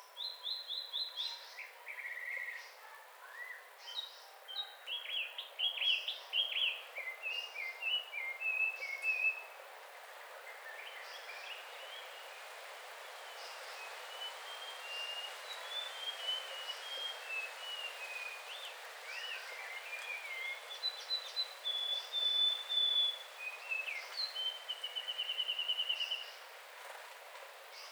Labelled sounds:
Grey-winged Robin-Chat (Cossypha polioptera)
- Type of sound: imitation, song, mimicry/imitation
- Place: Nyachisala Forest, Kakoma, Mwinilunga, Northwestern Province, Zambia
- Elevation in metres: 1400
- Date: 2019-10-04 15:00